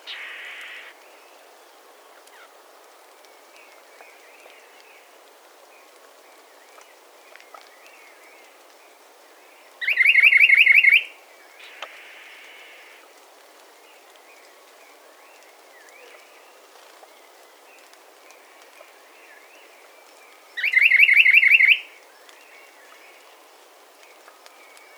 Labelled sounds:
Bar-winged Wren-Babbler (Spelaeornis troglodytoides)
- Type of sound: song